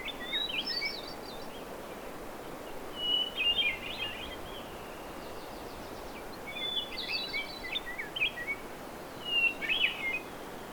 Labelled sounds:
Hermit Thrush (Catharus guttatus)
- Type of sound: song